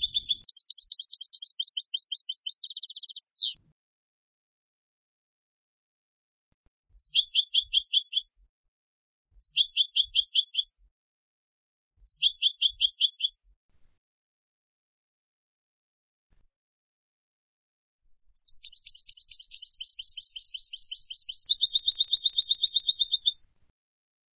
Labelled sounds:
European Goldfinch (Carduelis carduelis)
- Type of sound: song